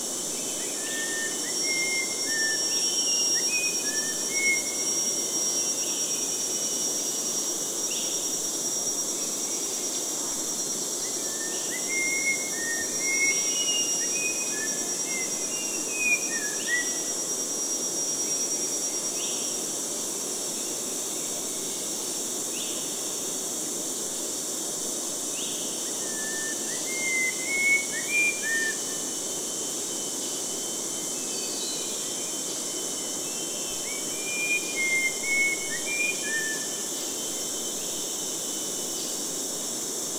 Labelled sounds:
Rufous-crowned Babbler (Malacopteron magnum)
- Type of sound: song
- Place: Maliau Basin forest, Sabah, Malaysia
- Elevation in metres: 380
- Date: 2019-06-23 10:00
- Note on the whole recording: The recording is shortened. Recorded from a skybridge